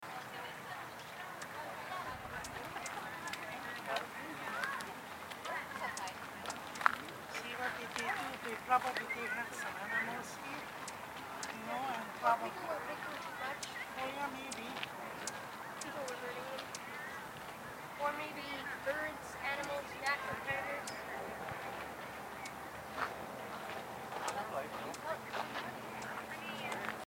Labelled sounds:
Rufous Hummingbird (Selasphorus rufus)
- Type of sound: call
- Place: Phoenix, Maricopa County, Arizona, United States
- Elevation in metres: 400
- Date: 2017-12-03 11:00
- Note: Desert Botanical Gardens is a pretty busy park in urban Tempe arizona. Landscape in Sonoran desert scrub provides good habitat. Just very busy all the time. This juvenile male hummingbird was questioned strongly for it's ID between Rufous and Allen's because it was an unseasonal bird staying a few days in the buterfly garden where there was plenty of flowers blooming to nectar on